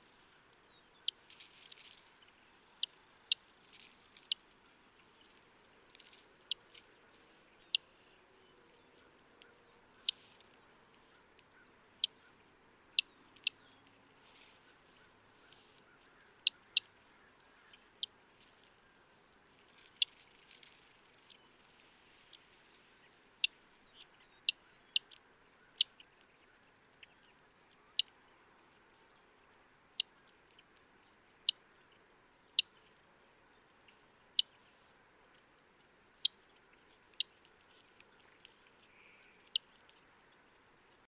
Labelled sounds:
LeConte's Sparrow (Ammospiza leconteii)
- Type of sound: call